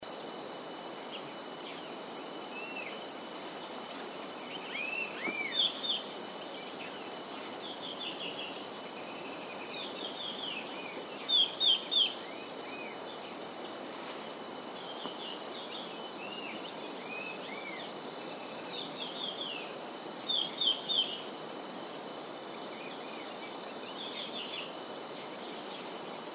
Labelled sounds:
Grey-headed Parrotbill (Psittiparus gularis)
- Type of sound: call, song
- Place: Zunheboto, Nagaland, India
- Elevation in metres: 1000
- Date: 2018-10-30 14:30
- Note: There was a huge flock of birds with many individuals calling. sounded like contact calls too